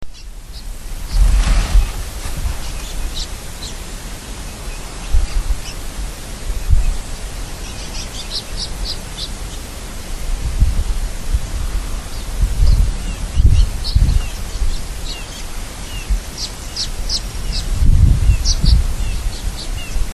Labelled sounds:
Scaly-feathered Weaver (Sporopipes squamifrons)
- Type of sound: call
- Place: Mountain Zebra Park, Cradock, Eastern Cape, South Africa
- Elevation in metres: 1143
- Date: 2012-04-15
- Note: XC lists this species as Scaly-feathered Weaver. I know it as Scaly-feathered Finch